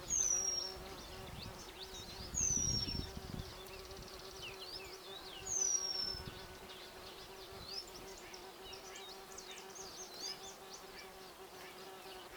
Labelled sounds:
Eurasian Penduline Tit (Remiz pendulinus)
- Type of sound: call-song